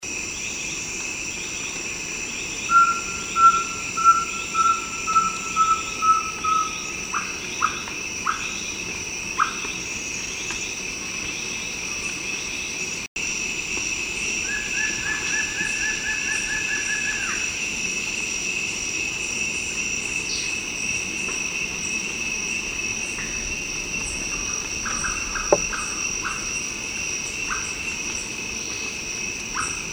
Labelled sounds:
Rusty-belted Tapaculo (Liosceles thoracicus)
- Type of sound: call, song
- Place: Reserva Extrativista Alto Juruá. Pedra Pintada, Brazil
- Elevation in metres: 240
- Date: 1999-09-18 09:15
- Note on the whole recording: terra firme forest - 60 secs excised between calls